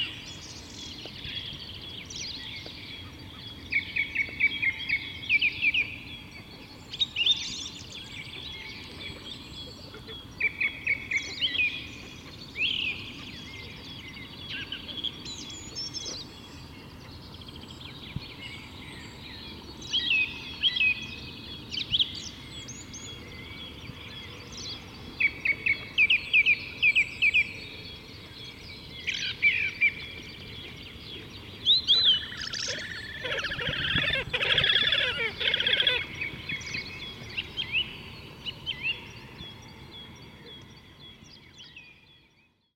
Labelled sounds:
Horned Grebe (Podiceps auritus)